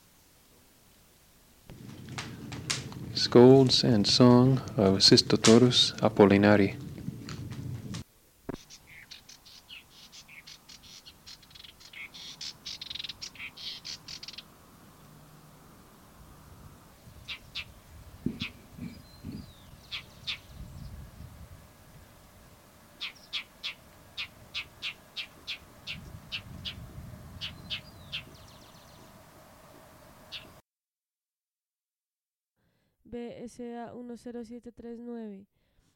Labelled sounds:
Apolinar's Wren (Cistothorus apolinari)